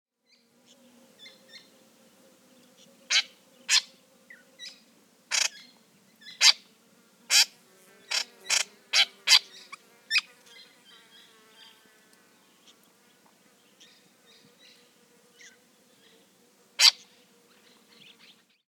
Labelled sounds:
Masked Woodswallow (Artamus personatus)
- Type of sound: call
- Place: White Cliffs, Central Darling Shire Council, New South Wales, Australia
- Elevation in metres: 160
- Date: 2020-08-24 08:30